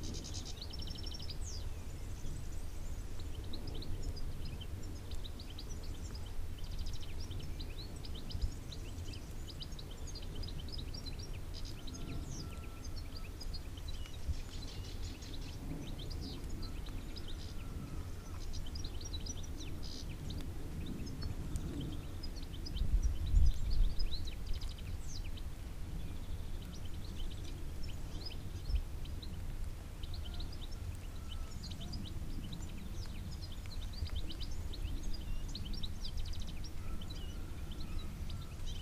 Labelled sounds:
European Goldfinch (Carduelis carduelis)